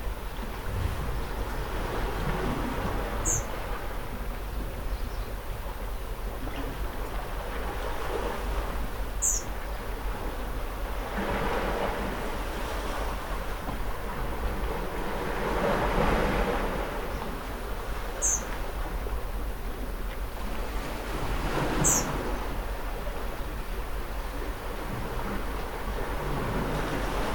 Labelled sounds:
Mediterranean Flycatcher (Muscicapa tyrrhenica)
- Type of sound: call